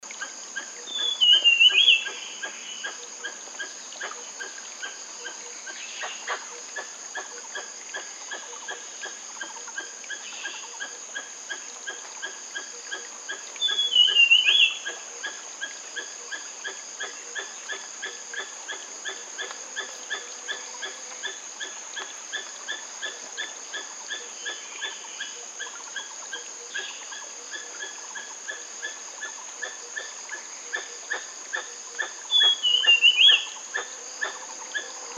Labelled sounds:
Dusky Fulvetta (Schoeniparus brunneus)
- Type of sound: song
- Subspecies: brunneus
- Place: nr Huben, Douliu City, Yunlin County (approx site), Taiwan
- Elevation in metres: 180
- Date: 2014-05-01 15:53